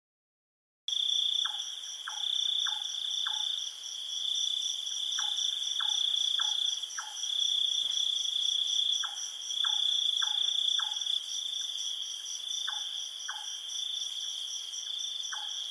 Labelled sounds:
Large-tailed Nightjar (Caprimulgus macrurus)
- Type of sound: song
- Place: Kuala Tahan, Guesthouse besides the mosque, Jerantut District, Pahang, Malaysia
- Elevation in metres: 80
- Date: 2005-02-24 04:04